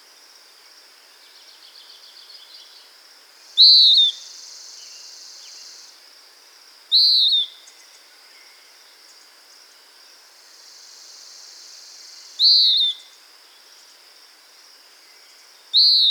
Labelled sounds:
Western Wood Pewee (Contopus sordidulus)
- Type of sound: song